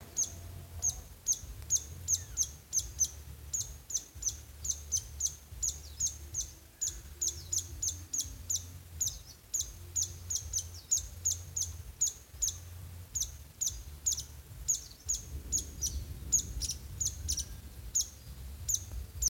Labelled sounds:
Streaked Laughingthrush (Trochalopteron lineatum)
- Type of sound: alarm call
- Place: Mukteshwar, Nainital, Uttarakhand, India
- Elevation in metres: 2300
- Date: 2018-04-20 16:00
- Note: The lone bird went started giving out the warning call as I approached. The call was typically like that of a Striped Palm Squirrel